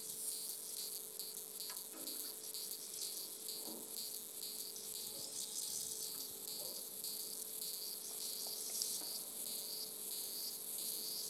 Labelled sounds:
Stripe-winged Grasshopper (Stenobothrus lineatus)
- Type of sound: courtship song